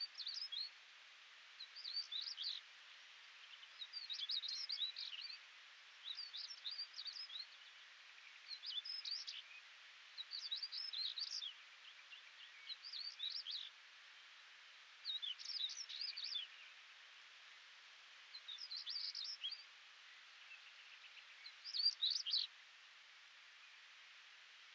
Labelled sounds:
European Stonechat (Saxicola rubicola)
- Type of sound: song